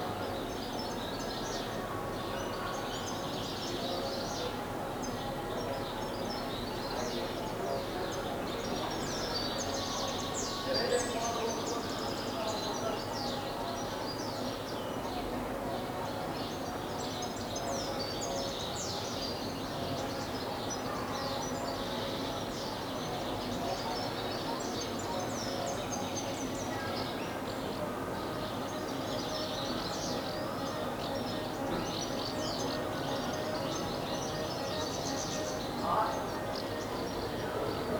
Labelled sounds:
European Goldfinch (Carduelis carduelis)
- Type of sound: song